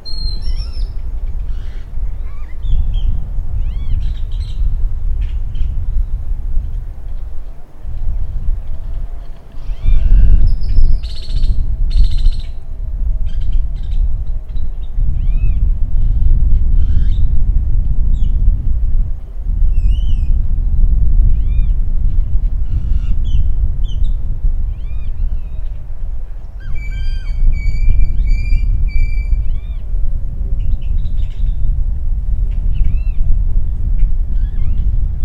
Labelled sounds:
Great-tailed Grackle (Quiscalus mexicanus)